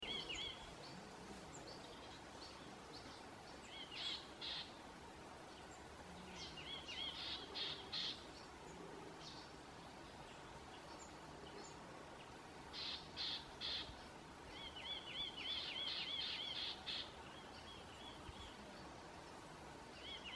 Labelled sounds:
Algerian Nuthatch (Sitta ledanti)
- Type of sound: alarm call, call
- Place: Djimla, Jijel Province, Algeria
- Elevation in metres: 550
- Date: 2016-09-09 17:30
- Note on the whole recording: This bird can only found in Algeria I traveled 700 km just to take this picture . you find it only in Jijel or Bejaia here in Algeria